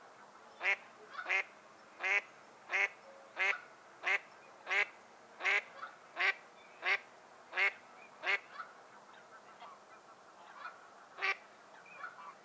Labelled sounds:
Mallard (Anas platyrhynchos)
- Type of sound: alarm call
- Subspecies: platyrhynchos
- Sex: female
- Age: adult
- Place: Oudewater, Lopik, Utrecht, Netherlands
- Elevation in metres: 0
- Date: 2020-03-25 19:15
- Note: I was to close to her nest. The nest was situated in an Alnus about 1m above the ground